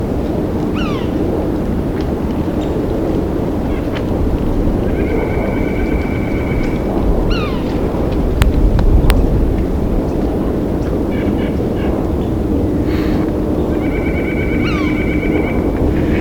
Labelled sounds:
Yellow-bellied Sapsucker (Sphyrapicus varius)
- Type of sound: call
- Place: Michigan, Belle Isle, United States
- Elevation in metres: 175
- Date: 2007-02-07